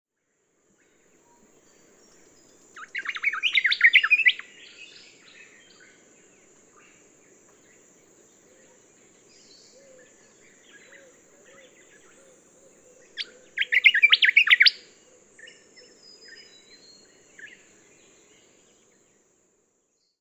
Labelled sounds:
Samoan Whistler (Pachycephala flavifrons)
- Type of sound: song
- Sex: male
- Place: Upolu, Lake Lanoto'o, Western Samoa
- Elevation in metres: 650
- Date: 2012-07-06 10:11
- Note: Bird singing in lower to mid strata of secondary forest. Possibly close to nest site